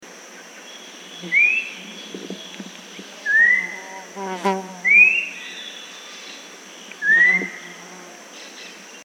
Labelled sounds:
Orange-backed Troupial (Icterus croconotus)
- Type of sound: song
- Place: Carauari, State of Amazonas, Brazil
- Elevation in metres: 100
- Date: 2014-09-17 08:00